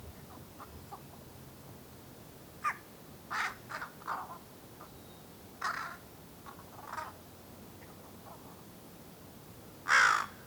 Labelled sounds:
American Crow (Corvus brachyrhynchos)
- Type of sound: Juvenile Babble, call
- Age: juvenile
- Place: Willow Bend / Rio de Flag, Coconino County, Arizona, United States
- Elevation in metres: 2100
- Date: 2018-07-12 06:30
- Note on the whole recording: Juvenile crow preening and babbling, perched in a Ponderosa Pine next to an adult crow High Pass 500hz 6db Zoom SSH6